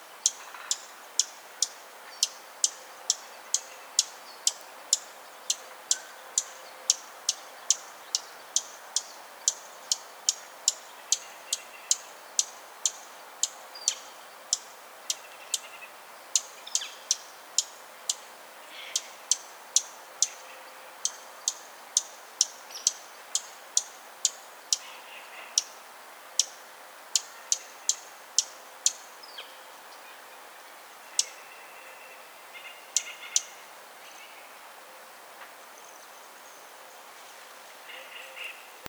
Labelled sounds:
Dark-eyed Junco (Junco hyemalis)
- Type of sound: call